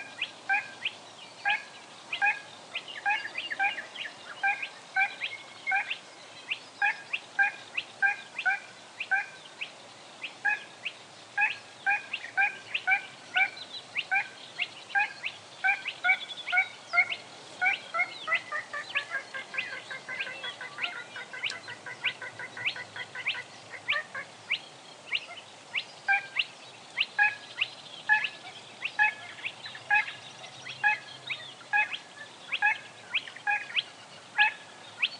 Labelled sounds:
Little Crake (Zapornia parva)
- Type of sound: song